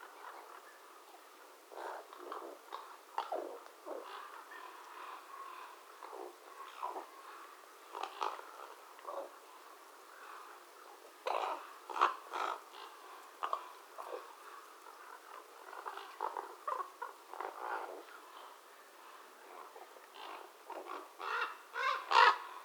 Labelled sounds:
Northern Raven (Corvus corax)